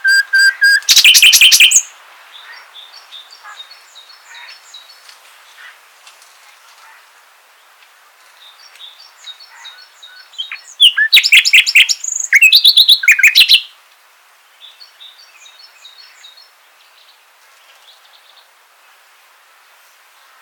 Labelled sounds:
Common Nightingale (Luscinia megarhynchos)
- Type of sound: song